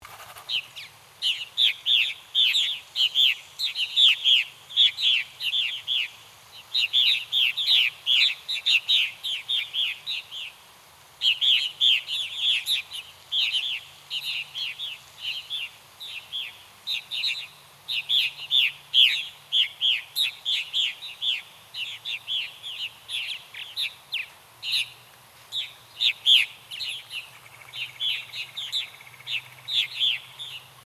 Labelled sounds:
Purple Martin (Progne subis)
- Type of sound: call, flight call
- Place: Crapo Park, Burlington, Des Moines County, Iowa, United States
- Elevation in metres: 200
- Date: 2023-07-28 09:30